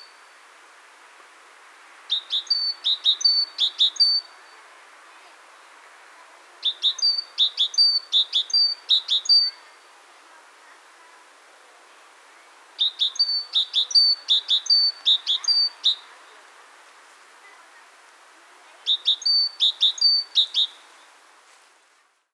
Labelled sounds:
Great Tit (Parus major)
- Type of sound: song